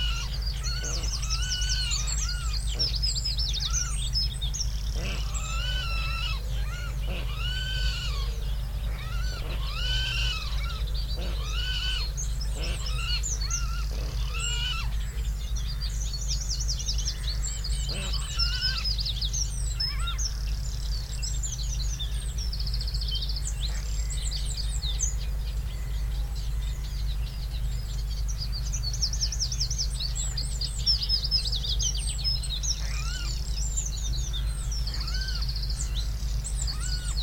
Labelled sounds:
Water Rail (Rallus aquaticus)
- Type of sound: call